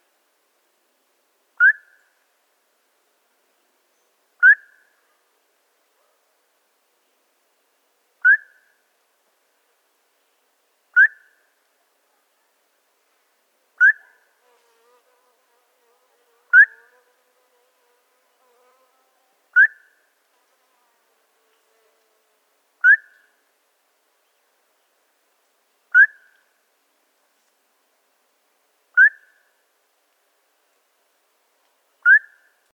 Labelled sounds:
Moustached Turca (Pteroptochos megapodius)
- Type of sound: call